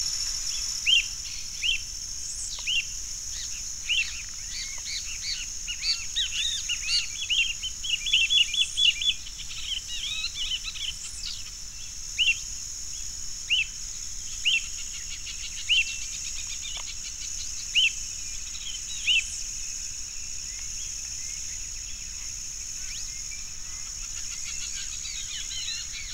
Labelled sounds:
Bran-colored Flycatcher (Myiophobus fasciatus)
- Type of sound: song?
- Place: Sao Francisco do Conde, Bahia, Brazil
- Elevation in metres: 0
- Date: 2004-02-07 08:00
- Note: ID certainty 100%. (Archiv. tape 309 side B track 5 seq. A)